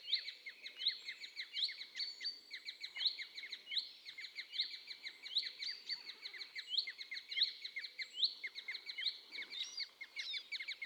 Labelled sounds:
Red Crossbill (Loxia curvirostra)